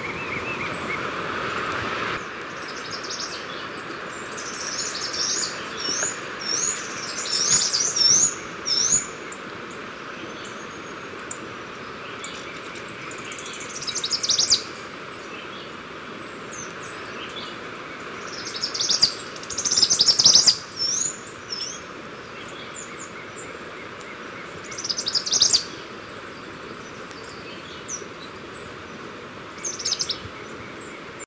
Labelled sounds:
Citrine Warbler (Myiothlypis luteoviridis)
- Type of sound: duet